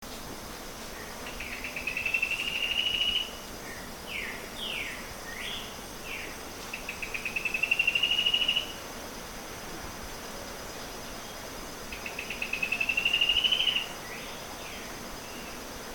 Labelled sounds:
Trilling Gnatwren (Ramphocaenus melanurus)
- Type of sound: song
- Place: Laguna Tabacal, Colombia
- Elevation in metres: 1350
- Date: 2010-01-21 11:00